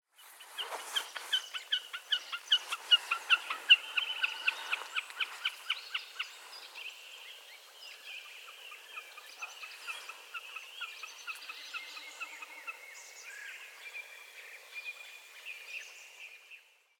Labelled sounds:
Common Snipe (Gallinago gallinago)
- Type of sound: flight call, song
- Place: Måsalycke mosse, Simrishamn Municipality, Skåne County, Sweden
- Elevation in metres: 110
- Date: 2024-04-07 20:00